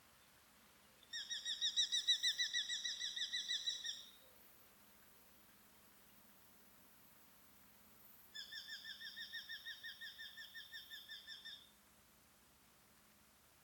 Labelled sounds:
Eurasian Hobby (Falco subbuteo)
- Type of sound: call, flight call
- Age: adult
- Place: Arrondissement de Mont-de-Marsan (near Escalans), Landes, Nouvelle-Aquitaine, France
- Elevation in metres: 150
- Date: 2021-08-15 12:30